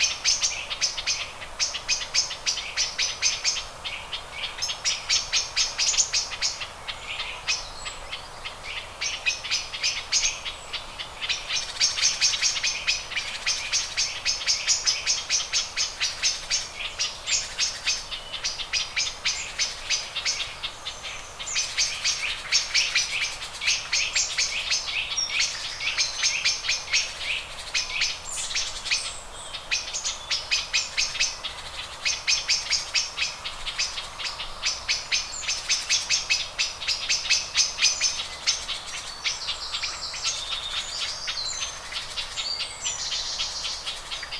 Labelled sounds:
Common Blackbird (Turdus merula)
- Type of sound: alarm call